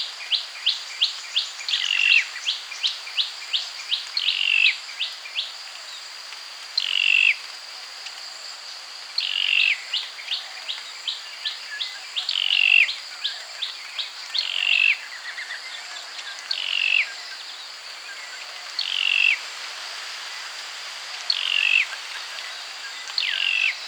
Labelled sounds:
Dark-necked Tailorbird (Orthotomus atrogularis)